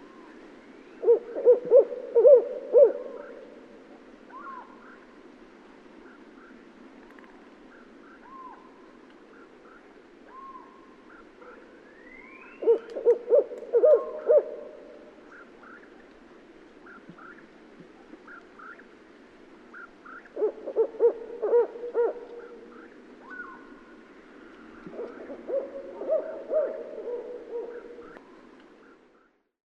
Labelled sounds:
Fulvous Owl (Strix fulvescens)
- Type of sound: song